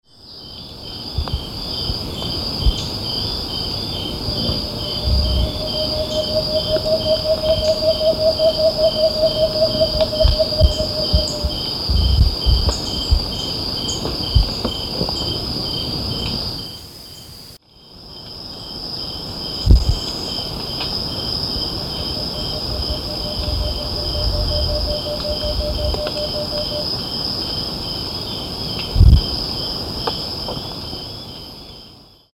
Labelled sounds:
Cinnamon Screech Owl (Megascops petersoni)
- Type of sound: song
- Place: Morona-Santiago: w-slope Cord. de Cutucú, Ecuador
- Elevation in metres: 1785
- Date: 2002-08-17 17:00